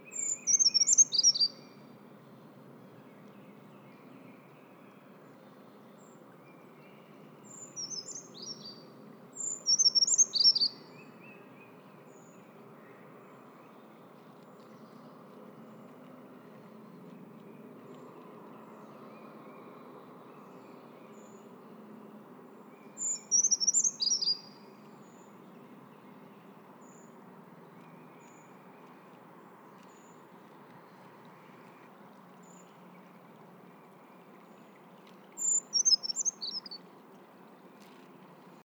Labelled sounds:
Brown Creeper (Certhia americana)
- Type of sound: song